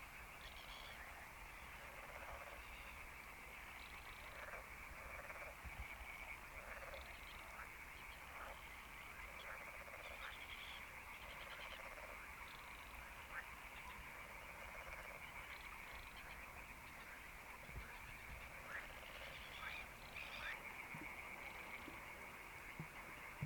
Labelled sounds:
Baillon's Crake (Zapornia pusilla)
- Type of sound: song